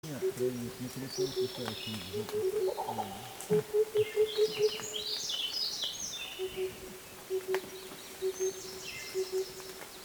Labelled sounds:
Oriental Cuckoo (Cuculus optatus)
- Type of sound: song
- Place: Lazovskiy rayon, Primorskiy kray, Russian Federation
- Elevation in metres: 900
- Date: 2016-06-10 08:30